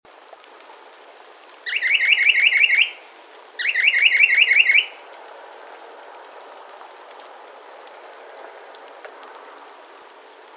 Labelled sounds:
Bar-winged Wren-Babbler (Spelaeornis troglodytoides)
- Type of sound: song
- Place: Mishmi Hills nr Muyudia Pass, Arunachal Pradesh, India
- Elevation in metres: 2600
- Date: 2013-04-08 15:41